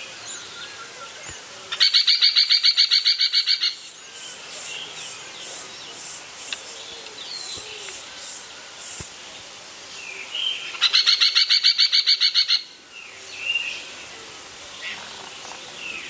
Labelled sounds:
Cardinal Woodpecker (Dendropicos fuscescens)
- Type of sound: call